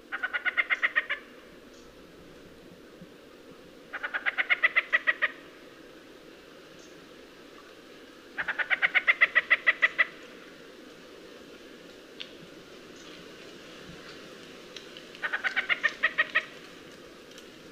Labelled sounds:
Elegant Trogon (Trogon elegans)
- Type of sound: call